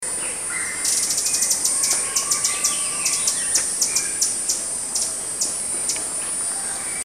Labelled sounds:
Violet Sabrewing (Campylopterus hemileucurus)
- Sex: male
- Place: Parque Balboa, Planes de Renderos, Panchimalco, S.S., El Salvador
- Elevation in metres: 1000
- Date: 2014-04-25 14:30